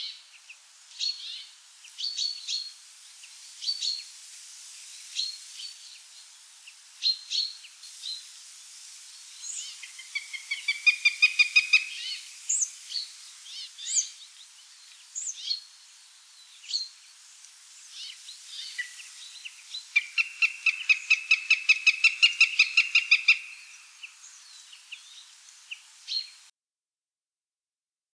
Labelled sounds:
Northern Goshawk (Accipiter gentilis)